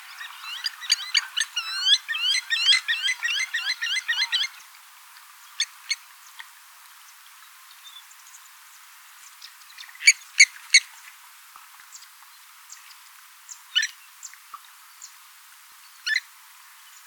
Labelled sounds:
Blacksmith Lapwing (Vanellus armatus)
- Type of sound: call, flight call
- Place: Ngorongoro, Arusha Region, Tanzania
- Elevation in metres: 1800
- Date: 2018-06-10 11:30